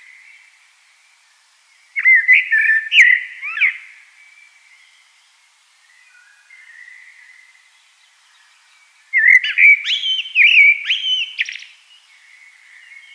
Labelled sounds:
Common Blackbird (Turdus merula)
- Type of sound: song